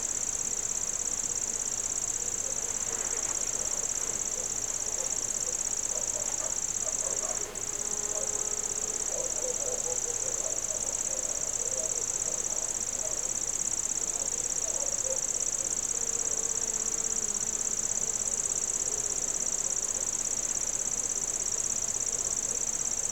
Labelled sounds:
Lanceolated Warbler (Locustella lanceolata)
- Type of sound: song